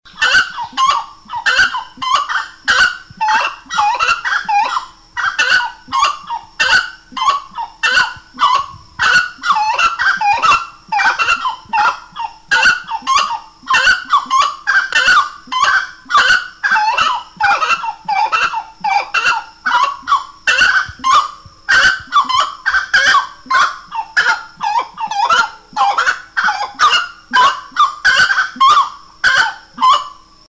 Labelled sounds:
Grey-cowled Wood Rail (Aramides cajaneus)
- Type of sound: duet, song
- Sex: female, male
- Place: Córrego Bebedouro, Patrocínio, Minas Gerais state, Brazil
- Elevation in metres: 1000
- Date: 2007-01-13 09:30